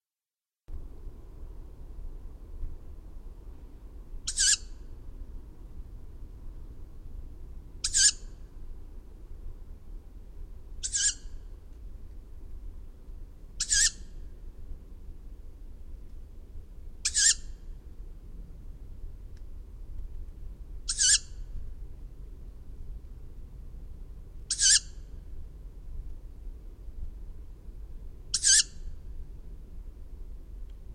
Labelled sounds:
Tawny Owl (Strix aluco)
- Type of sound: call of young
- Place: Plchuvky, Eastern Bohemia, Czech Republic
- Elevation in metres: 270
- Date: 2012-06-02 23:00